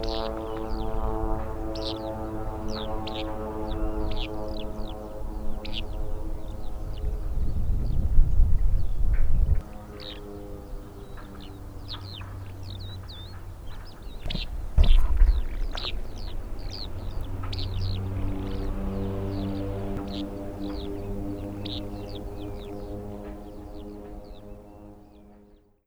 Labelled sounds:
Oriental Skylark (Alauda gulgula)
- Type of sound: call
- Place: Emek HaMayanot (near Tirat Zvi), Yizrael, North District, Israel
- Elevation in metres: -200
- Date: 2023-01-28 08:30